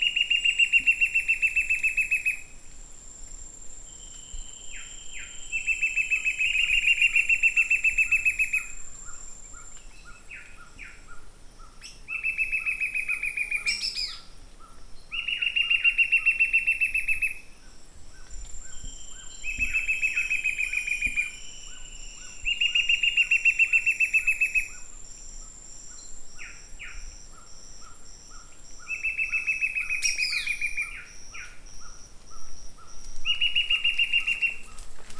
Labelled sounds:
East Amazonian Fire-eye (Pyriglena leuconota)
- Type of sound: call, song
- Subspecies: interposita
- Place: Altamira, Pará, Brazil
- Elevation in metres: 190
- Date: 2021-11-10 08:00